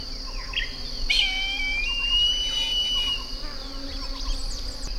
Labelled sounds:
Black-collared Hawk (Busarellus nigricollis)
- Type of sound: subsong
- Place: Ass. San Luis, San Ignacio, José Miguel de Velasco, Santa Cruz Department, Bolivia
- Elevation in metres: 220
- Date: 2021-05-22 06:50